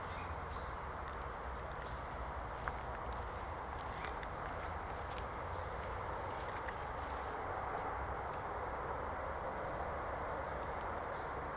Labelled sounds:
Eurasian Nuthatch (Sitta europaea)